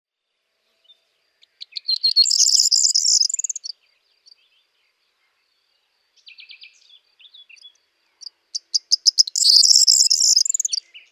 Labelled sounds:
Corn Bunting (Emberiza calandra)
- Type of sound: song
- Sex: male
- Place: Gmina Witonia (near Kuchary), łęczycki, województwo łódzkie, Poland
- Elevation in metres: 120
- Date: 2018-05-27 17:00